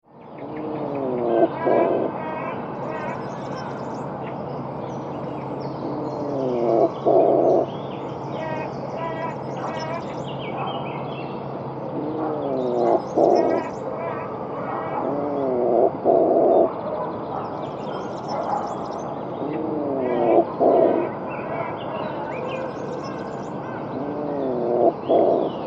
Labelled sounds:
Common Wood Pigeon (Columba palumbus)
- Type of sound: call, nesting call
- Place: Campos das Patiñas, San Miguel de Deiro, Vilanova, Pontevedra, Galicia, Spain
- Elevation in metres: 10
- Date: 2022-04-16 12:30